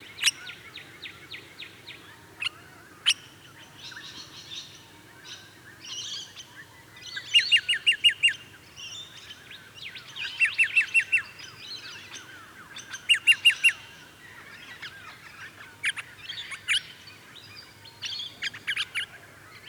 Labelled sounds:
Pale-headed Rosella (Platycercus adscitus)
- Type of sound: call
- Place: Mareeba Wetland Reserve, Queensland, Australia
- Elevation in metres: 400
- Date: 2009-09-08 06:00